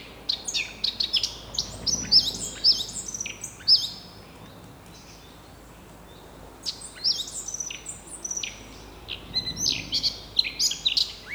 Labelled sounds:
Eurasian Blackcap (Sylvia atricapilla)
- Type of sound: song